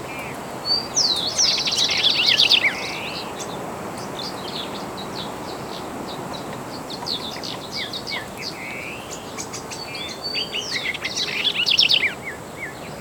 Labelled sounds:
Blue-grey Saltator (Saltator coerulescens)